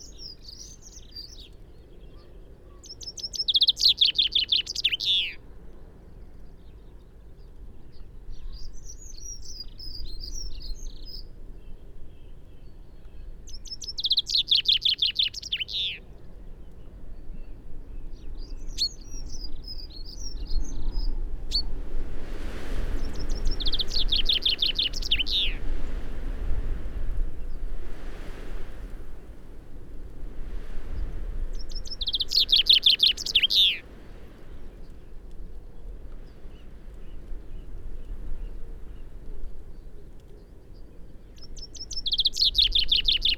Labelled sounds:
Common Chaffinch (Fringilla coelebs)